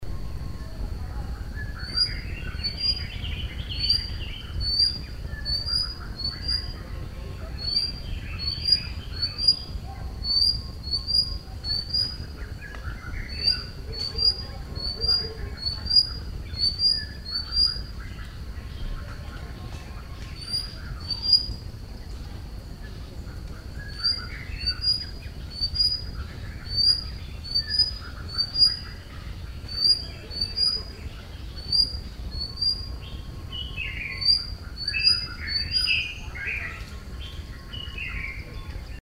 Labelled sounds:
Grey-winged Robin-Chat (Cossypha polioptera)
- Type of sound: call
- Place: Kinjila, Angola
- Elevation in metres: 1100
- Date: 2019-10-06 08:00